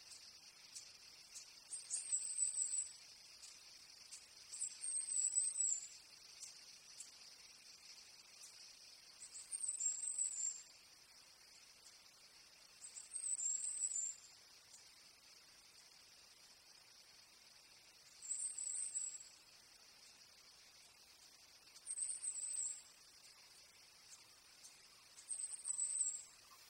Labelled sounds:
Chestnut-crowned Warbler (Phylloscopus castaniceps)